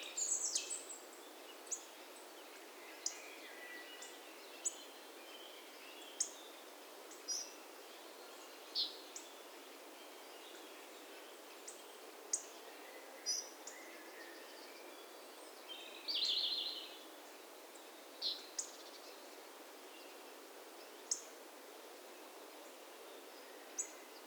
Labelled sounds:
Hawfinch (Coccothraustes coccothraustes)
- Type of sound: song